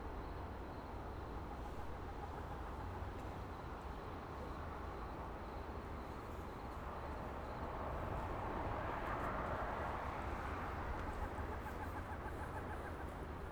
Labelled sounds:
Koepcke's Screech Owl (Megascops koepckeae)
- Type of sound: song
- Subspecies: koepckeae
- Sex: female, male
- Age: adult
- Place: Campus UTPL, ciudad de Loja, Ecuador
- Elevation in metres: 2100
- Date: 2018-05-02 19:30
- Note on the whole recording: A pair several minutes after playback in an Eucalyptus woodland in an urban park. Mostly male singing. The recording increases in volume from min 1:38 and 2:55 due to increasing proximity to the owls